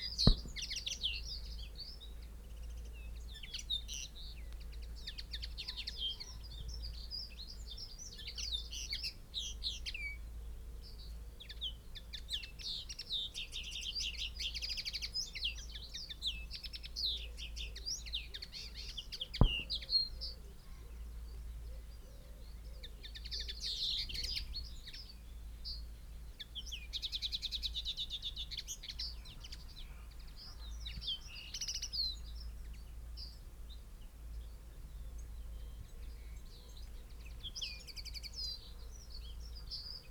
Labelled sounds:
Common Linnet (Linaria cannabina)
- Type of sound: song